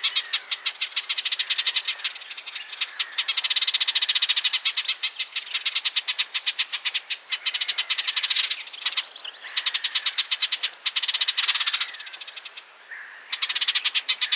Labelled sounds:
Melodious Warbler (Hippolais polyglotta)
- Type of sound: alarm call